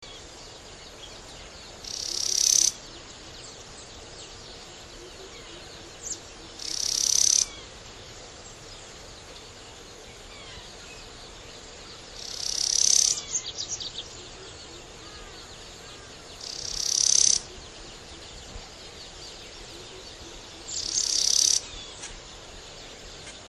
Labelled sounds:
Winding Cisticola (Cisticola marginatus)
- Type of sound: song
- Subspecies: nyansae
- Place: Dunga, Kisumu, Kenya
- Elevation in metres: 1150
- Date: 2011-01-18 07:30